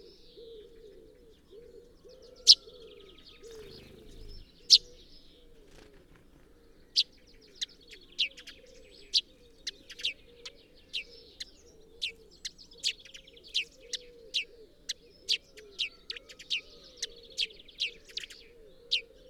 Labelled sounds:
Eurasian Tree Sparrow (Passer montanus)
- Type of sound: call